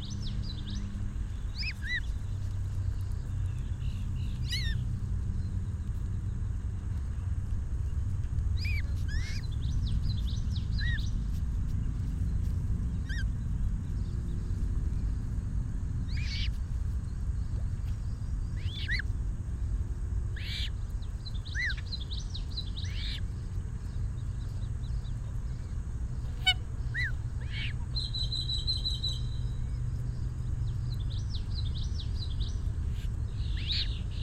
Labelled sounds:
American Coot (Fulica americana)